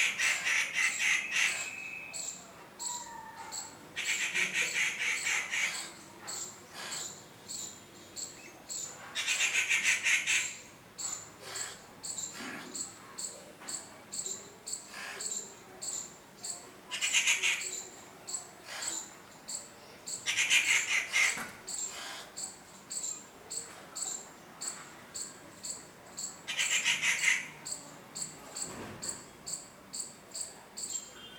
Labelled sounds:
Rufous Treepie (Dendrocitta vagabunda)